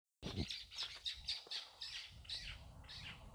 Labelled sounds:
Barbary Partridge (Alectoris barbara)
- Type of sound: alarm call
- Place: Isla de la Gomera (near Lomito Fragoso y Honduras), Santa Cruz de Tenerife, Canarias, Spain
- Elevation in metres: 600
- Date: 2022-03-18 10:34
- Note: Recording not processed